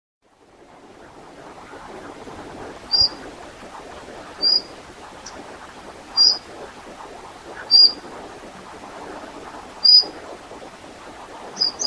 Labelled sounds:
Semicollared Flycatcher (Ficedula semitorquata)
- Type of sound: call, song
- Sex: male
- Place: Tatkovets, Dyulevo, Pazardzhik Province, Bulgaria
- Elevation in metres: 460
- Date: 2017-04-15 17:29